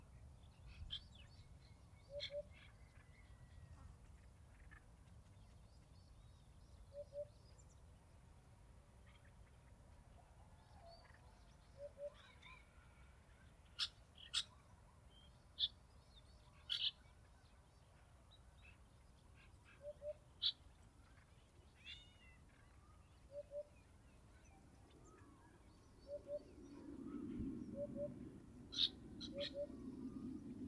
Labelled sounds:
Eurasian Hoopoe (Upupa epops)
- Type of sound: song
- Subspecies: longirostris
- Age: adult
- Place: Lam Toiting (near Bangkok), Nong Chok, Bangkok, Thailand
- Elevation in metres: 0
- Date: 2023-12-23 14:51